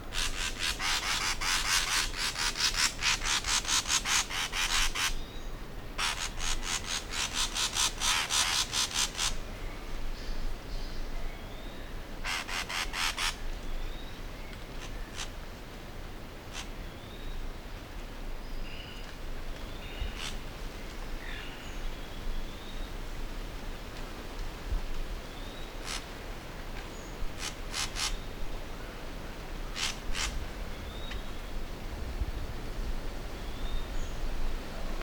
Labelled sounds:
Red-throated Ant Tanager (Habia fuscicauda)
- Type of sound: call
- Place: Cayo; Moonracer Farm, Belize
- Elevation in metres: 285
- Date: 2016-05-11 17:00